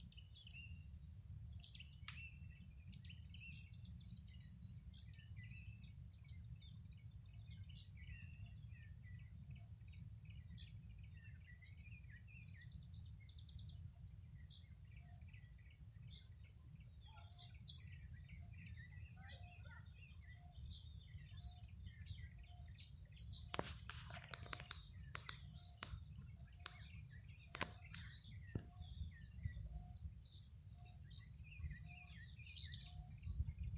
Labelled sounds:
Red-chested Flufftail (Sarothrura rufa)
- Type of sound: call
- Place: Karura Forest, Nairobi County, Kenya
- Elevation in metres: 1653
- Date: 2018-05-15 10:47
- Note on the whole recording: Bird was calling, but unseen, seemingly from the ground in a patch of flooded grassland with tall grass and scattered bushes. This was close to the 'Ranger Village' where the Karura Forest rangers stay, within Karura Forest. The bird was initially heard calling briefly and then a playback was used to make it call again in order for the call to be recorded